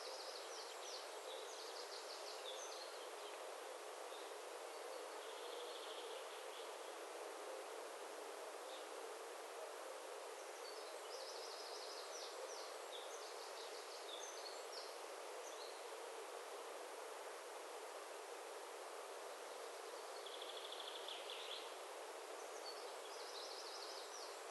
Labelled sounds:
Common Cuckoo (Cuculus canorus)